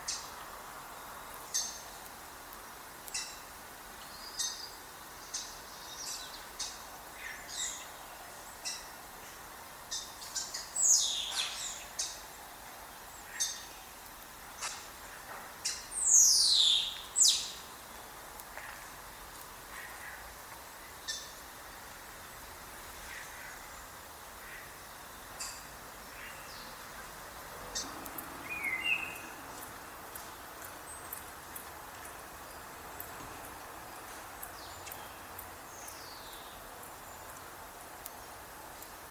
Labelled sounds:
Spotless Starling (Sturnus unicolor)
- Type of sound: call